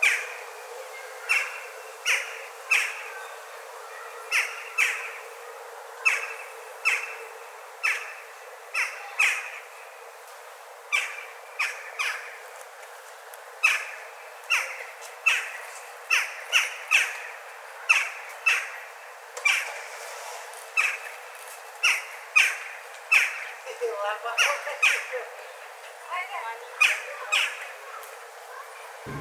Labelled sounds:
Western Jackdaw (Coloeus monedula)
- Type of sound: call